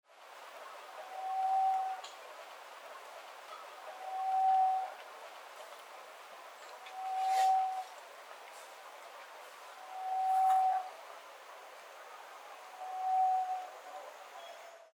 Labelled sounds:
Lowland Sooty Boubou (Laniarius leucorhynchus)
- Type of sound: song
- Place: Kirimia, Semuliki National Park, Bundibugyo, Western Region, Uganda
- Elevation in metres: 700
- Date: 2015-03-07 10:40